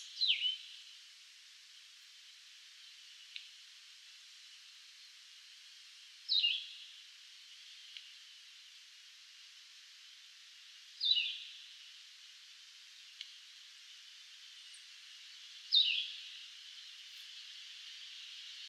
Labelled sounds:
Blue-headed Vireo (Vireo solitarius)
- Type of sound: song